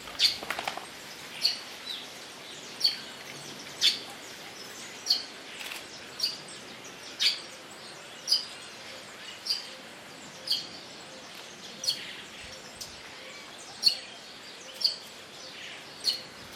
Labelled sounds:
Screaming Cowbird (Molothrus rufoaxillaris)
- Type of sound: call